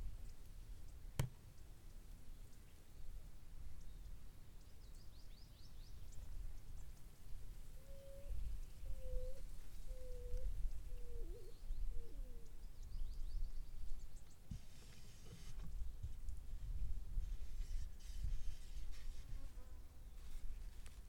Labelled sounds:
Lesser Roadrunner (Geococcyx velox)
- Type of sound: song